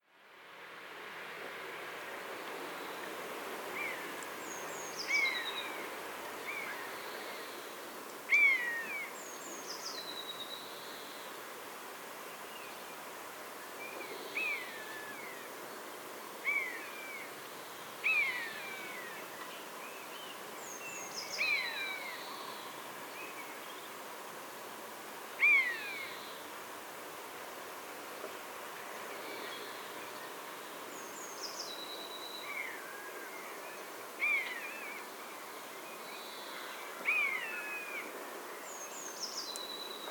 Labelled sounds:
Common Buzzard (Buteo buteo)
- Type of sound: flight call
- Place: Hägendorf, Olten, Solothurn, Switzerland
- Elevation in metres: 500
- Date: 2019-03-22 16:32